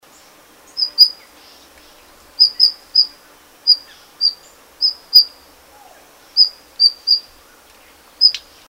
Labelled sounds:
Golden Bush Robin (Tarsiger chrysaeus)
- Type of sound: call
- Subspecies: chrysaeus
- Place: Narphung, Trashigang, Bhutan
- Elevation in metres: 2100
- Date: 2012-11-21 08:00
- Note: A pair seen, though briefly many times, in roadside vegetation on upper and lower bank moving back and forth. This, I think, is from the male that flew across the road and down slope behind us in the previous track